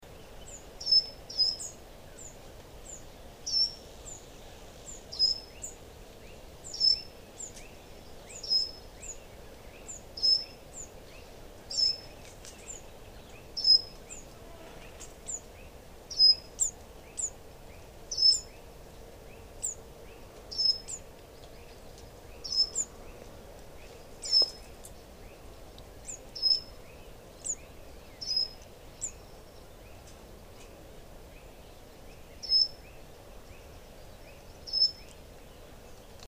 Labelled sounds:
Collared Sunbird (Hedydipna collaris)
- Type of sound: Call
- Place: South Luangwa National Park Kapamba, Zambia
- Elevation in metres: 510
- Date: 2006-09-15 07:00